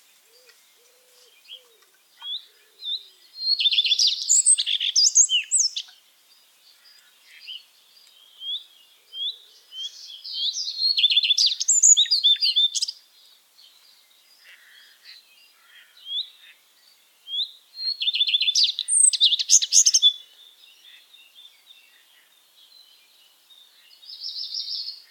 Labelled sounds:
Common Redstart (Phoenicurus phoenicurus)
- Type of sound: song
- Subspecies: phoenicurus
- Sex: male
- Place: Basel, Basel-Stadt, Basel-Stadt, Switzerland
- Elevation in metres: 260
- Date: 2024-04-30 07:30
- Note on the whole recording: 2cy bird